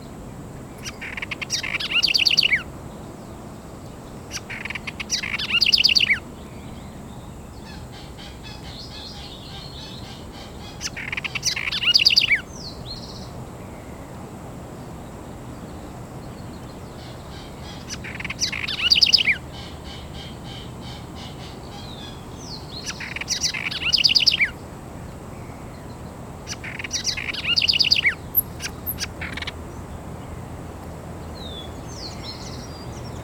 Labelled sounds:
House Wren (Troglodytes aedon)
- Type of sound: song
- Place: Victoria, Entre Ríos, Argentina
- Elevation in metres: 10
- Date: 2017-10-16 12:00